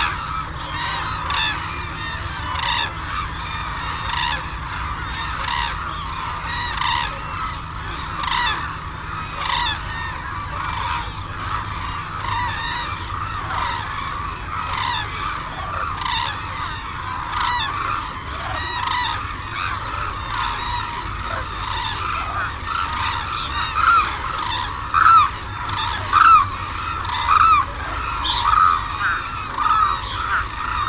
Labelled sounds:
Hooded Crane (Grus monacha)